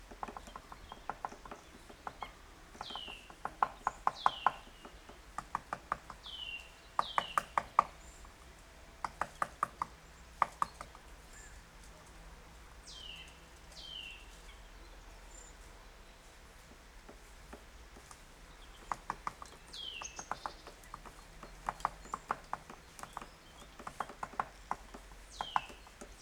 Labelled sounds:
Great Spotted Woodpecker (Dendrocopos major)
- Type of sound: call